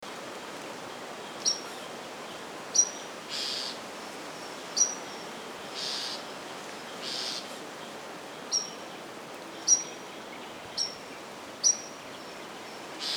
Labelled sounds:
Sharpe's Starling (Poeoptera sharpii)
- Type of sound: alarm call, call
- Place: Lembus Central, Eldama Ravine, Baringo County, Kenya
- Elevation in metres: 2500
- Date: 2020-03-11 12:00
- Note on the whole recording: Some mobbing calls in protest of a nearby squirrel